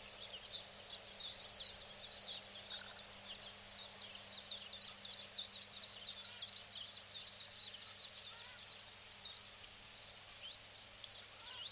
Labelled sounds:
Common Chiffchaff (Phylloscopus collybita)